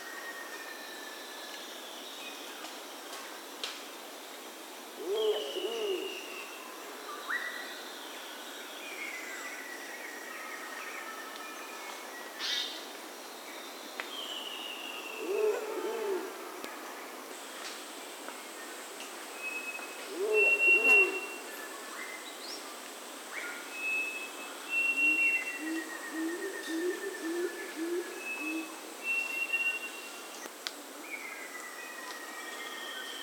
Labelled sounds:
Wompoo Fruit Dove (Ptilinopus magnificus)
- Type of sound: song